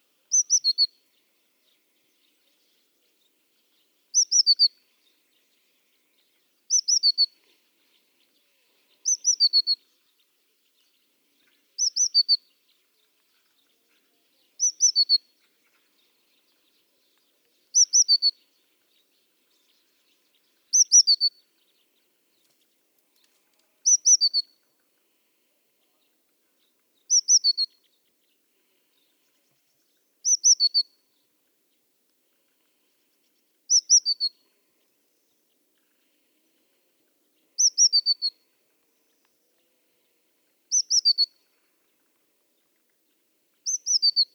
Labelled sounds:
Eurasian Blue Tit (Cyanistes caeruleus)
- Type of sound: song